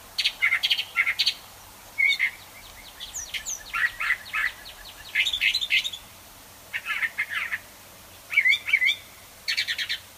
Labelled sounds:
Brown Thrasher (Toxostoma rufum)
- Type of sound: song